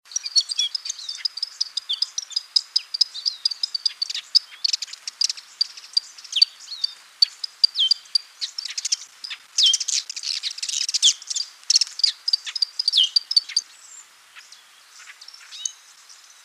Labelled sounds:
Streak-fronted Thornbird (Phacellodomus striaticeps)
- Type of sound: call
- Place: Chapi, Colomi, Cochabamba, Bolivia
- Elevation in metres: 3210
- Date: 2021-02-23 11:15
- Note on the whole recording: DCB 828-11